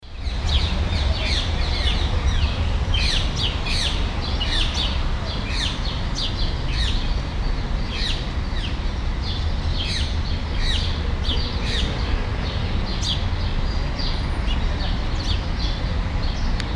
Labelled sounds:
Rose-ringed Parakeet (Psittacula krameri)
- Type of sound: call
- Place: Parque de María Luisa Sevilla, Sevilla, Andalucía, Spain
- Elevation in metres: 10
- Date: 2016-05-19 19:05